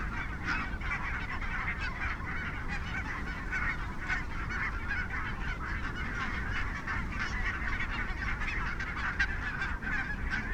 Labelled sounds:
Barnacle Goose (Branta leucopsis)